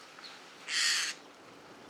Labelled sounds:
Eurasian Hoopoe (Upupa epops)
- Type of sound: call
- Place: Arrondissement d'Arles (near Arles), Bouches-du-Rhone, Provence-Alpes-Côte d'Azur, France
- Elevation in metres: 0
- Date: 2023-04-10 08:30